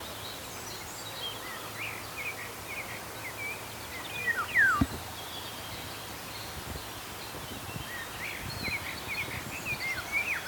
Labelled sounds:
Eurasian Golden Oriole (Oriolus oriolus)
- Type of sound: song
- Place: Kalmthout, Antwerpen, Vlaanderen, Belgium
- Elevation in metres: 20
- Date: 2021-05-12 00:00